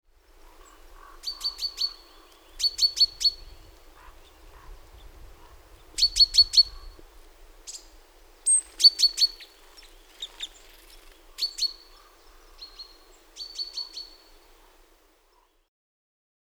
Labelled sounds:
Great Tit (Parus major)
- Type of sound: call, imitation
- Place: Gmina Lipowiec Kościelny, mławski, mazowieckie, Poland
- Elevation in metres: 170
- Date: 2017-03-10 09:00